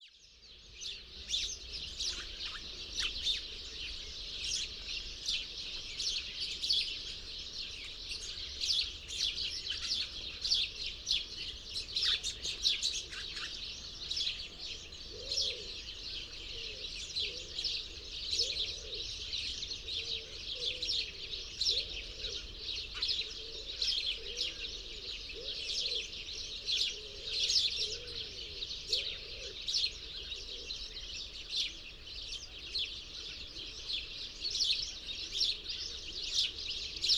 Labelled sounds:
Spanish Sparrow (Passer hispaniolensis)
- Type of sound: call
- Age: adult
- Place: Escalona (near Novés), Toledo, Castile-La Mancha, Spain
- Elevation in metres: 550
- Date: 2023-04-03 17:30
- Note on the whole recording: Several sparrows perched in a tree, near their breeding colony